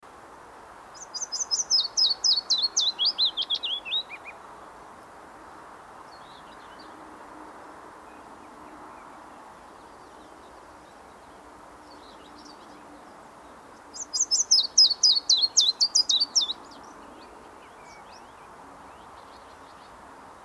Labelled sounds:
Willow Warbler (Phylloscopus trochilus)
- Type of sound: song
- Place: Wanstead Flats, London, United Kingdom
- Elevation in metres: 5
- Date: 2012-04-21 08:00